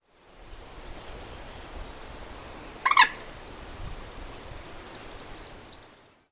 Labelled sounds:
Common Moorhen (Gallinula chloropus)
- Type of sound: call
- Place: Marjal dels Moros (Sagunt), Valencia, Comunidad Valenciana, Spain
- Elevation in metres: 0
- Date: 2020-07-09 19:59
- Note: Grabado en la orilla de una laguna con vegetación palustre y arbolado de ribera (Tamarix y Populus alba)